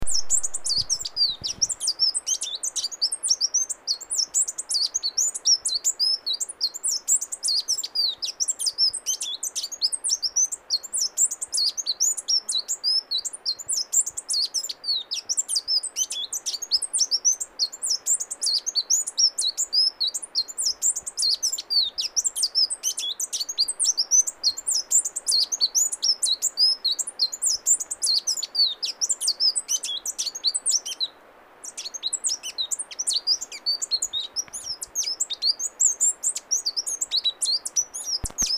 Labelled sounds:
Rufous-browed Hemispingus (Poospiza rufosuperciliaris)
- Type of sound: song
- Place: Bosque Unchog, Peru
- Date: 2010-09-18